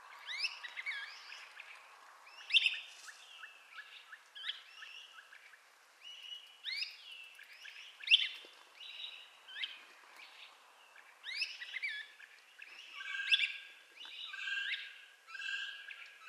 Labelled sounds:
Nutting's Flycatcher (Myiarchus nuttingi)
- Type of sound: dawn song